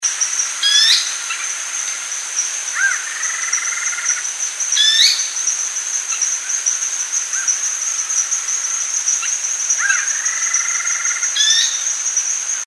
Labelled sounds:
Brownish Twistwing (Cnipodectes subbrunneus)
- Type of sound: call
- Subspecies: subbrunneus
- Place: Pipeline Road, Colon, Panama
- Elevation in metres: 50
- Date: 2004-12-12 08:00